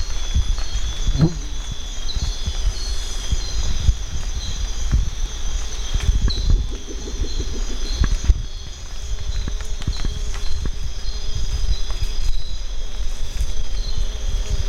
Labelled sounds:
Spectacled Owl (Pulsatrix perspicillata)
- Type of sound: song